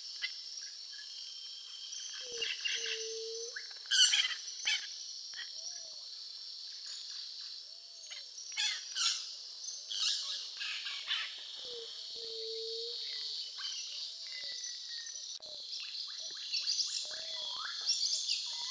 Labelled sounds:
Boat-billed Flycatcher (Megarynchus pitangua)
- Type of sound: call